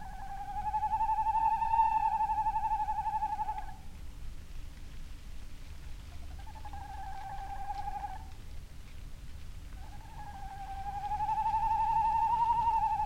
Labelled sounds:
Tawny Owl (Strix aluco)
- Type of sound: call